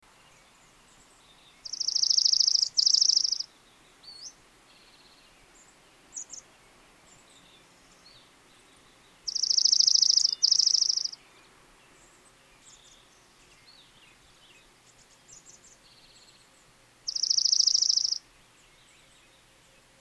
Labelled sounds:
Dark-eyed Junco (Junco hyemalis)
- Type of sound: song
- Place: Mt Tolmie, Victoria, Vancouver Island, British Columbia, Canada
- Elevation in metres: 100
- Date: 2019-05-18 08:10